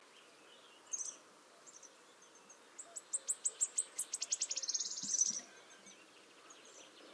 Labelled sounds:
Wood Warbler (Phylloscopus sibilatrix)
- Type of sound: song
- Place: Lavagno (near San Briccio), Verona, Veneto, Italy
- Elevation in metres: 220
- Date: 2015-04-25 08:00